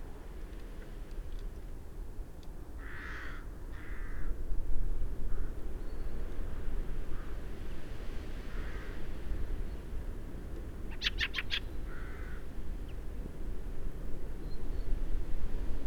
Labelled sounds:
Fieldfare (Turdus pilaris)